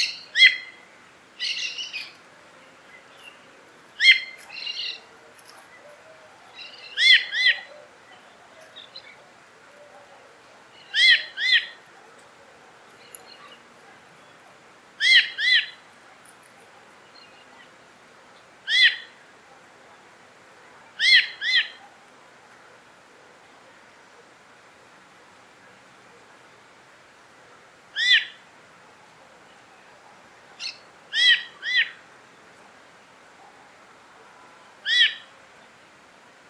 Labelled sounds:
Creamy-bellied Thrush (Turdus amaurochalinus)
- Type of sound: call